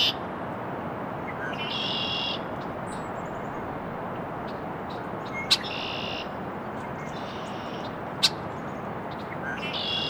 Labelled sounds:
Red-winged Blackbird (Agelaius phoeniceus)